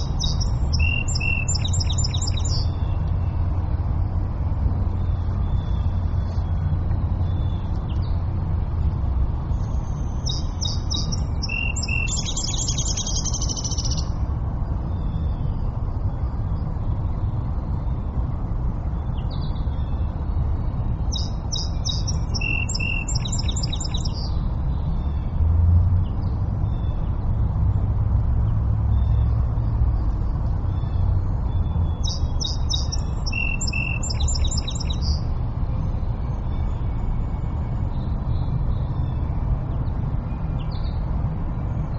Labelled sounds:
Song Sparrow (Melospiza melodia)
- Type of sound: song